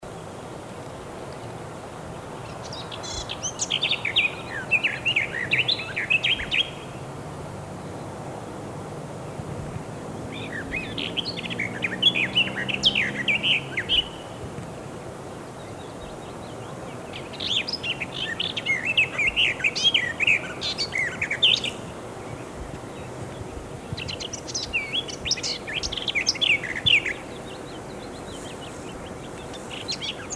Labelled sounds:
Garden Warbler (Sylvia borin)
- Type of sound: song
- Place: Oulu, Finland
- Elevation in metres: 0
- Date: 1982-06-27
- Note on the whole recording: Ref. tape A 50-62